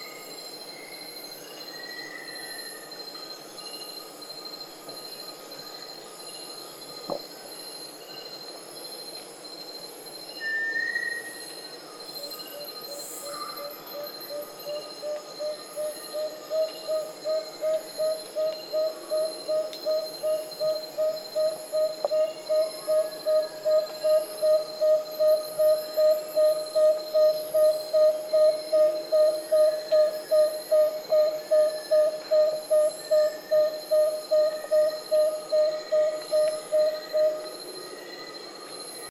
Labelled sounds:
Tawny-bellied Screech Owl (Megascops watsonii)
- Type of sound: song